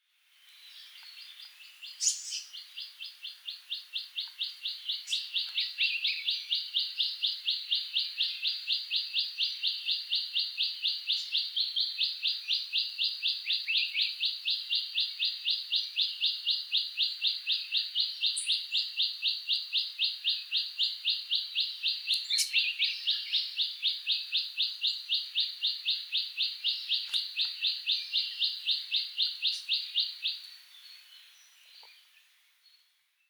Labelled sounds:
Little Spiderhunter (Arachnothera longirostra)
- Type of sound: song
- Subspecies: sordida
- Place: Pha Ngern valley and viewpoint, Vang Vieng, Vientiane Province, Laos
- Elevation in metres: 500
- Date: 2021-02-27 07:30